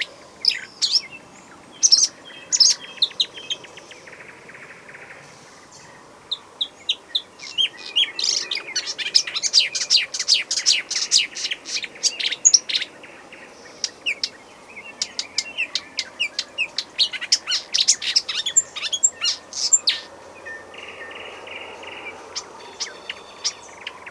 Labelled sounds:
Marsh Warbler (Acrocephalus palustris)
- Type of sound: song